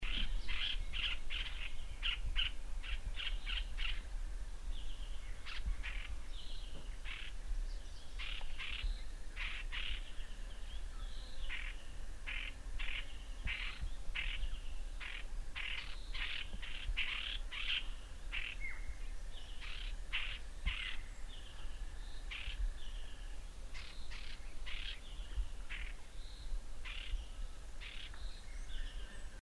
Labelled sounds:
Yellow-breasted Apalis (Apalis flavida)
- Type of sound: call
- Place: Mpala Safari Lodge, South Africa
- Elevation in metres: 360
- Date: 2018-11-12 6:10